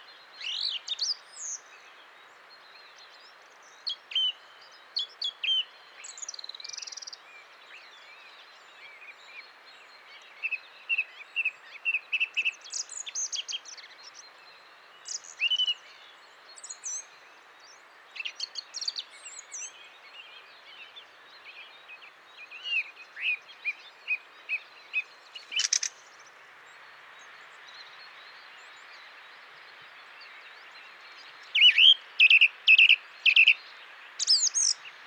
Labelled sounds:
Mistle Thrush (Turdus viscivorus)